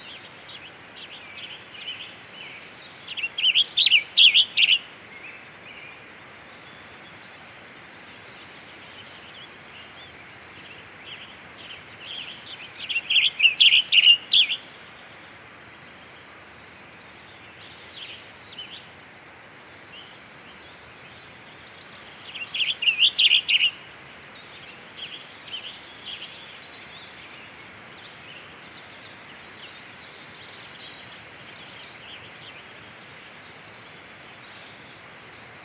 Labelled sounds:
Western Tanager (Piranga ludoviciana)
- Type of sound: song